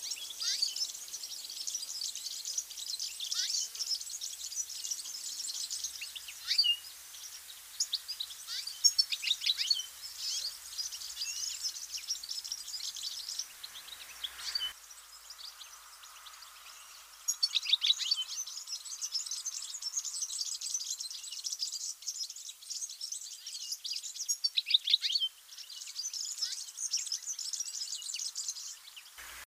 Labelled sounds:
European Goldfinch (Carduelis carduelis)